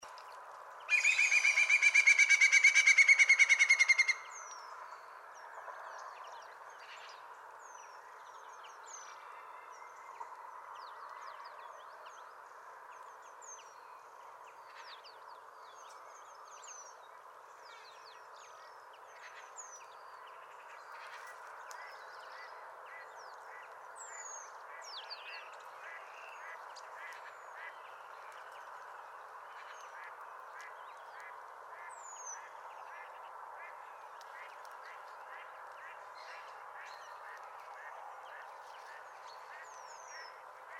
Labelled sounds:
Iberian Green Woodpecker (Picus sharpei)
- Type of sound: call
- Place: Estany d'Ivars-Vilasana, El Pla d'Urgell, Catalunya, Spain
- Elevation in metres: 240
- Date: 2019-02-23 10:00
- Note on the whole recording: Rallus aquaticus at 1:26